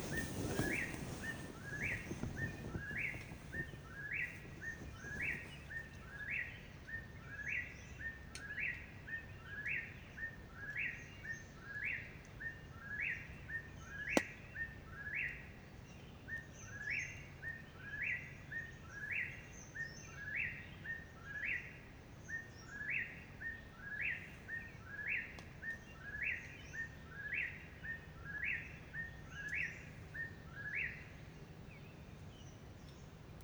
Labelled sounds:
Eastern Whip-poor-will (Antrostomus vociferus)
- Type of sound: song
- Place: Washington (near Bass River), Burlington County, New Jersey, United States
- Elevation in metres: 0
- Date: 2023-06-18 02:00
- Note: Recorded in Campground